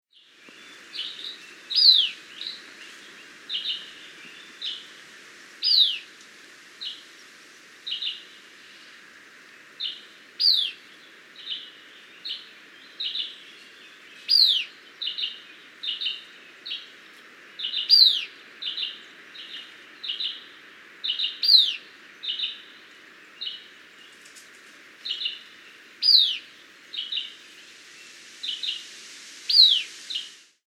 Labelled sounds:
Mountain Elaenia (Elaenia frantzii)
- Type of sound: call
- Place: Providencia road, Cerro de la Muerte, San José, Costa Rica
- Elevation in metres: 2700
- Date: 2010-03-18 16:30
- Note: (Background: Long-tailed Silky Flycatcher)